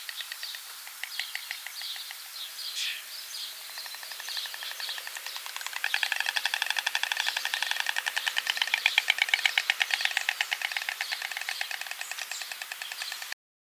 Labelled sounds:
White Stork (Ciconia ciconia)